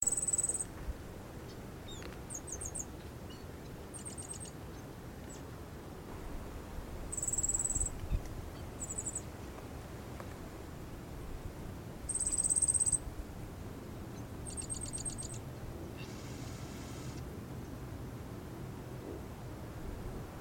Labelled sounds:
Yellow-faced Grassquit (Tiaris olivaceus)
- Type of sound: song
- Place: El Reodo, Copacabana, Antioquia, Colombia
- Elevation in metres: 1600
- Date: 2015-04-18 15:30